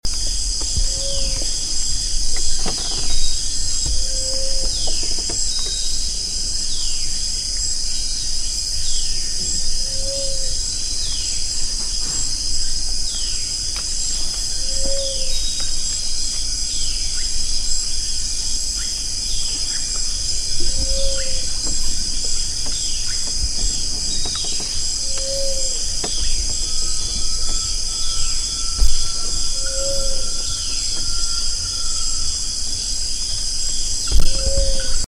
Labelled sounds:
Grey-fronted Dove (Leptotila rufaxilla)
- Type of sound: song
- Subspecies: dubusi
- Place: La Selva Lodge, Sucumbios/Napo, Ecuador
- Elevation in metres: 200
- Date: 2008-03-02 18:25